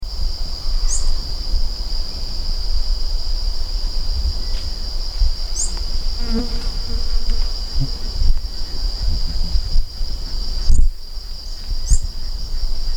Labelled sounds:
White-shouldered Tanager (Loriotus luctuosus)
- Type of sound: call
- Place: Pantiacolla Lodge, Manu, Madre de Dios, Peru
- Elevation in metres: 350
- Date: 2003-09-12 11:30